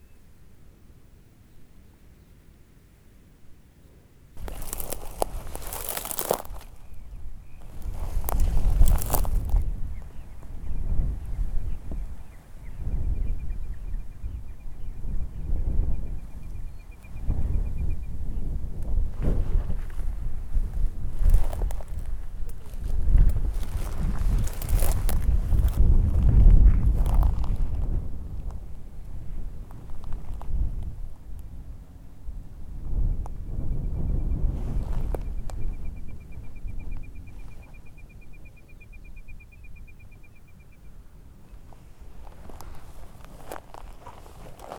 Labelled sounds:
Darwin's Nothura (Nothura darwinii)
- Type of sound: song